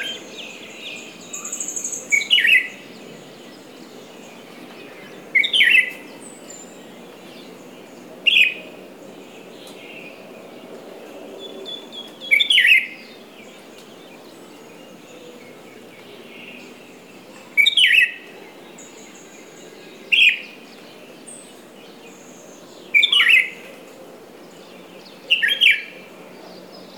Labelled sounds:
Red-whiskered Bulbul (Pycnonotus jocosus)